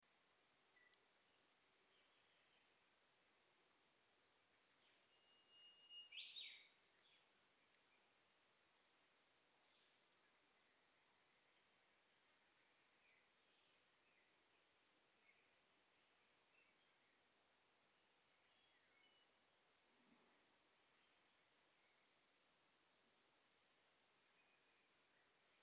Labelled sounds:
Rufous-faced Warbler (Abroscopus albogularis)
- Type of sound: song
- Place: Haiwan Forest Park, Fengxian, Shanghai, China
- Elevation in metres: 0
- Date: 2023-05-21 09:13